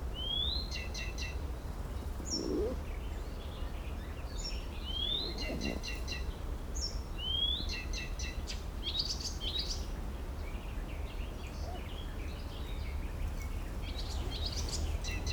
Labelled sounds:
Blyth's Reed Warbler (Acrocephalus dumetorum)
- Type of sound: song